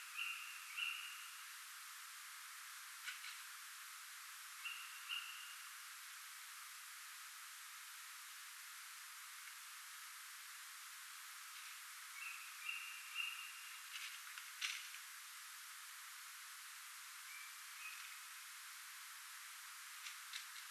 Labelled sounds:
Northern Goshawk (Accipiter gentilis)
- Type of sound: call